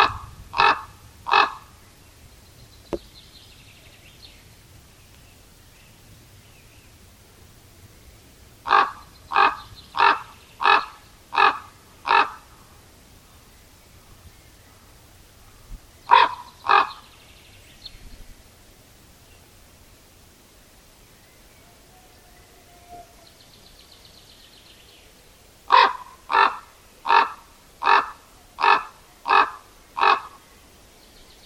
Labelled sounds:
Northern Raven (Corvus corax)
- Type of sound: call